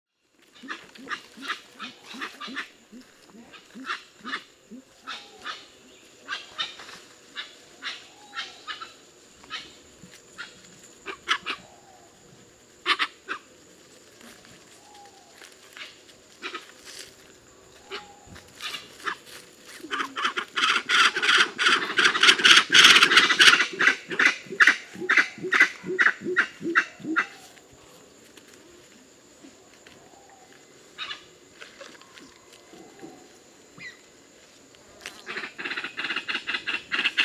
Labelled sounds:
Grey-winged Trumpeter (Psophia crepitans)
- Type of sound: call
- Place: Brownsberg, Brokopondo, Suriname
- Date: 2014-03-17 17:00